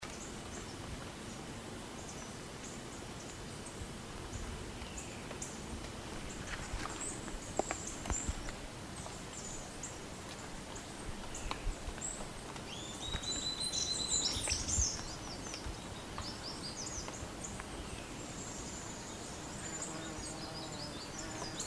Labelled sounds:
Barred Becard (Pachyramphus versicolor)
- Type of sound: song
- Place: Reserva Natural Mesenia - Paramillo, Colombia
- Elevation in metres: 2100
- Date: 2012-02-19 11:51